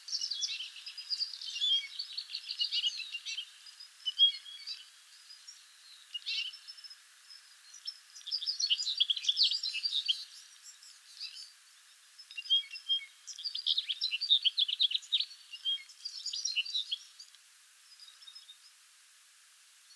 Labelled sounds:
Lawrence's Goldfinch (Spinus lawrencei)